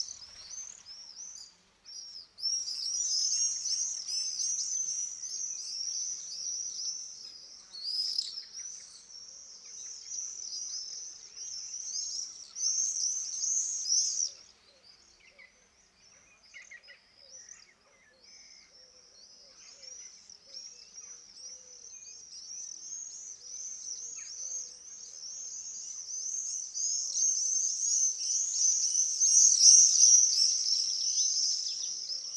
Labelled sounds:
Common Swift (Apus apus)
- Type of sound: flight call